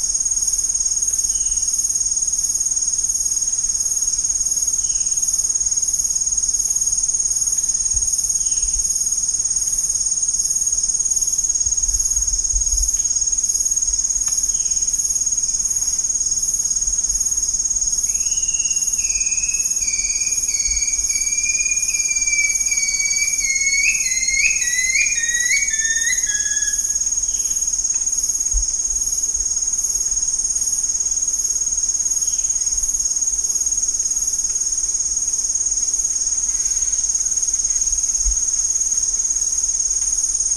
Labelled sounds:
Long-tailed Woodcreeper (Deconychura longicauda)
- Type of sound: song